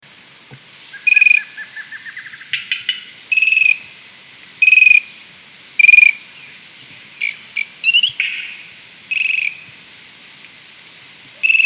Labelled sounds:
Eared Pygmy Tyrant (Myiornis auricularis)
- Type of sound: song
- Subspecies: cinereicollis
- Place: RPPN Estação Veracel, Santa Cruz Cabrália, Bahia, Brazil
- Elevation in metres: 60
- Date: 2019-09-30 06:30